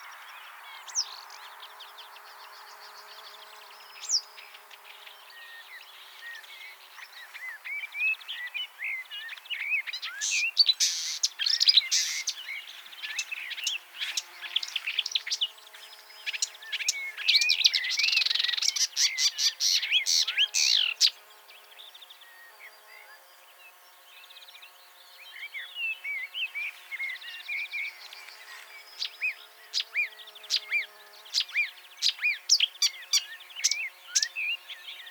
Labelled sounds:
Marsh Warbler (Acrocephalus palustris)